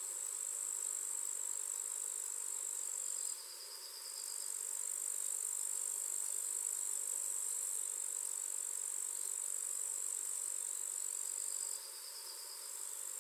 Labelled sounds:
Common Chiffchaff (Phylloscopus collybita)
- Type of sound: song